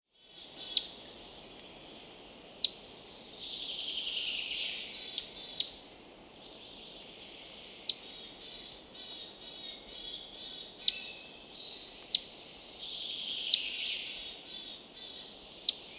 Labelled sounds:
Collared Flycatcher (Ficedula albicollis)
- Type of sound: call
- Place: Osii, Irshavs'kyi district, Zakarpattia Oblast, Ukraine
- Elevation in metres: 950
- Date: 2023-05-06 16:45